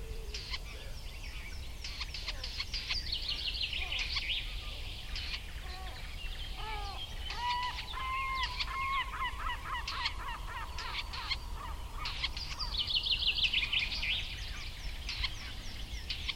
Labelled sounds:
Red-backed Shrike (Lanius collurio)